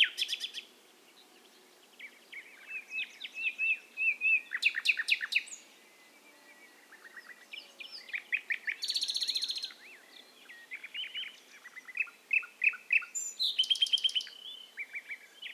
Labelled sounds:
Common Nightingale (Luscinia megarhynchos)
- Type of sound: song